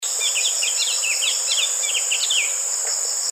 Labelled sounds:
Rufous-bellied Triller (Lalage aurea)
- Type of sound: song
- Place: Weda, Central Halmahera, North Maluku, Indonesia
- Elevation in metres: 10
- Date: 2016-10-08 08:30